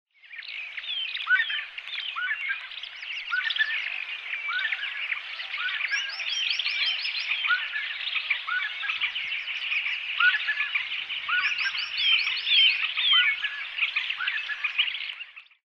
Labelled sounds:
Giant Wood Rail (Aramides ypecaha)
- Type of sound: song
- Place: Petrolina area, Pernambuco, Brazil
- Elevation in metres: 360
- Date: 2004-01-27 05:15